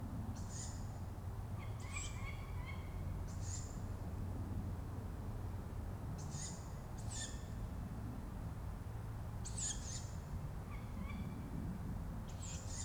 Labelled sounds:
Tawny Owl (Strix aluco)
- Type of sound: alarm call, begging call
- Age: adult, nestling
- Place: Arrondissement Mechelen (near Bornem), Antwerpen, Vlaams Gewest, Belgium
- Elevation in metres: 10
- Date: 2023-04-07 20:30
- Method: in the hand
- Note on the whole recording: Heard the nestlings begging from the street nearby. frequent alarm calls by adult in between